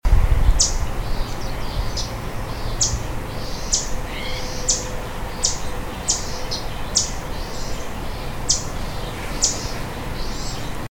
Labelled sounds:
American Yellow Warbler (Setophaga aestiva)
- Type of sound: call
- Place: Swan Lake, Victoria, Vancouver Island, BC, Canada
- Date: 2012-08-12 07:49